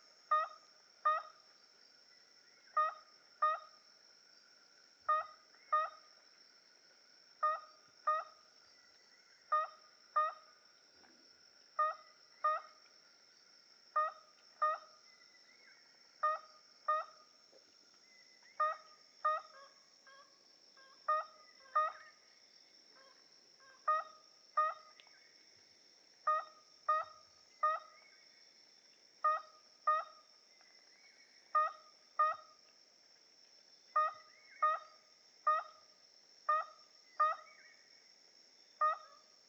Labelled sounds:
Slaty-legged Crake (Rallina eurizonoides)
- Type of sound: song